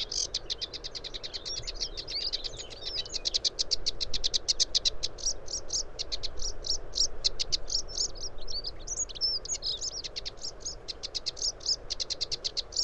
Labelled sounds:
Sedge Warbler (Acrocephalus schoenobaenus)
- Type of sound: song